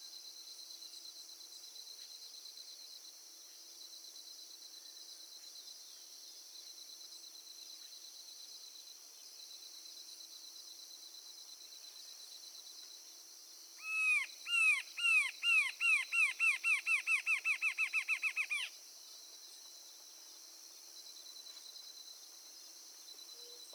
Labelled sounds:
Rufous-capped Antshrike (Thamnophilus ruficapillus)
- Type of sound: song